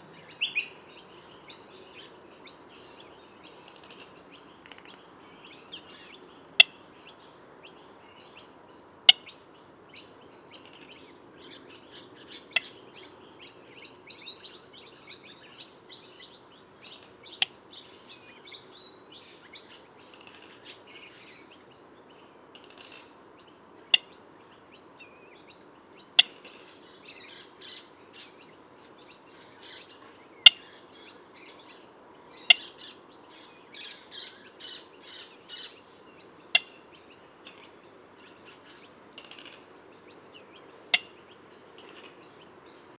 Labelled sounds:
Tasmanian Nativehen (Tribonyx mortierii)
- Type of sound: Call